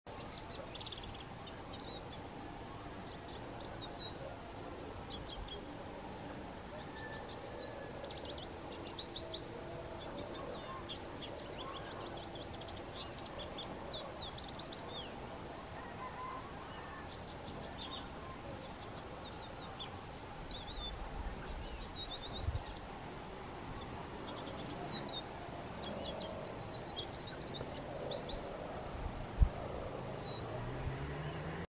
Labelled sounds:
Lesser Goldfinch (Spinus psaltria)
- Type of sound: song
- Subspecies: colombianus
- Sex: male
- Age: adult
- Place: Dagua, Valle del Cauca, Colombia
- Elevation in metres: 1500
- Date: 2020-09-11 16:04